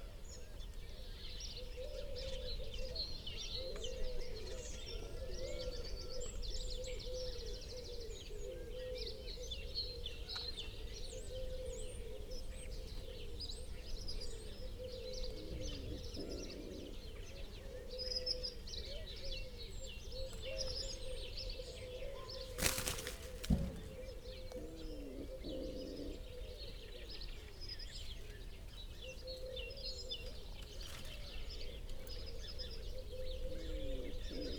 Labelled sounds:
Common Wood Pigeon (Columba palumbus)